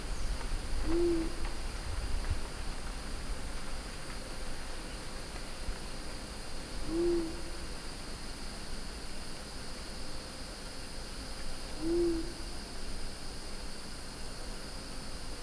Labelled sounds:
Pink-headed Fruit Dove (Ptilinopus porphyreus)
- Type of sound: song
- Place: Gunung Ijen, Indonesia
- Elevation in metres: 1500
- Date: 2016-11-04 09:30